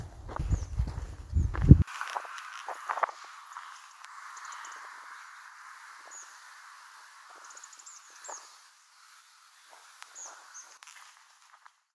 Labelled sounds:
Tree Pipit (Anthus trivialis)
- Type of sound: flight call
- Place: Bonchurch Down (near Ventnor), Isle of Wight, England, United Kingdom
- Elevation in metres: 160
- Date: 2021-09-06 08:00